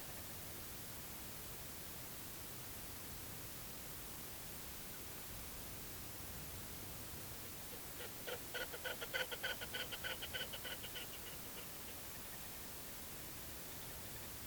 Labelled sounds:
Magellanic Snipe (Gallinago magellanica)